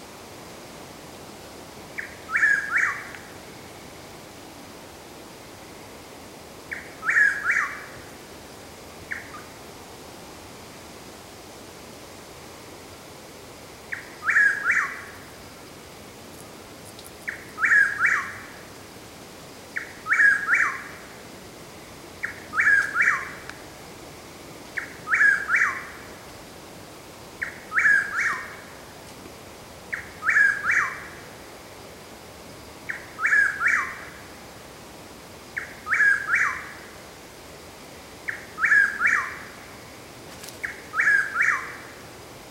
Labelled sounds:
Chuck-will's-widow (Antrostomus carolinensis)
- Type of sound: song